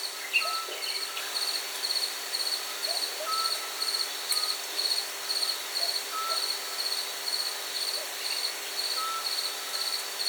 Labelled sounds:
Eurasian Scops Owl (Otus scops)
- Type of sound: song
- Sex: male
- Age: adult
- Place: Hotel El Horcajo (near Montecorto), Málaga, Andalusia, Spain
- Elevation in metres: 440
- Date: 2023-04-21 22:00
- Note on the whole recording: Droprig over night